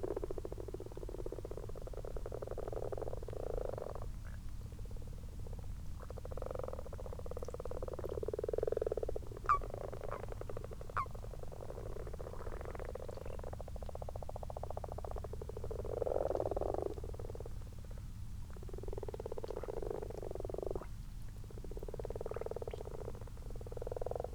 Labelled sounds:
Common Frog (Rana temporaria)
- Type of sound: advertisement call